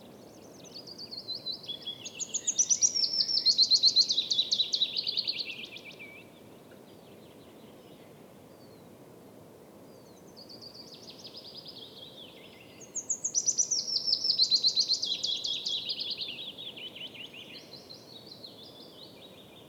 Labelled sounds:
Willow Warbler (Phylloscopus trochilus)
- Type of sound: song